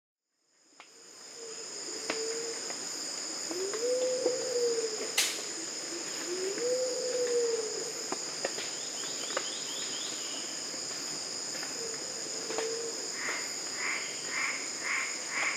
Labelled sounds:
Grey-headed Fruit Dove (Ptilinopus hyogastrus)
- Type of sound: song
- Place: Weda, Central Halmahera, North Maluku, Indonesia
- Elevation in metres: 80
- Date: 2019-09-01 08:30
- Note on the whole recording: Scarlet-breasted Fruit Dove (Ptilinopus bernsteinii) also calling throughout this cut